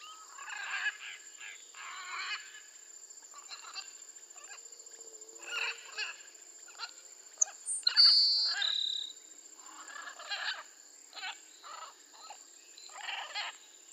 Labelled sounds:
Blue-and-yellow Macaw (Ara ararauna)
- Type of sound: call